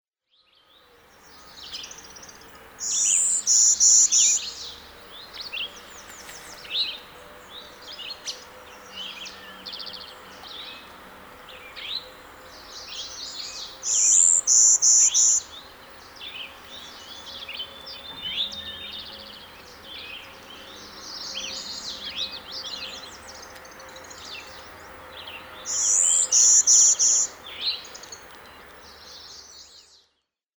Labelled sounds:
Golden-winged Warbler (Vermivora chrysoptera)
- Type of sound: song
- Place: Coberly Sods, Randolph Co., West Virginia, United States
- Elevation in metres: 622
- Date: 2010-05-03 11:30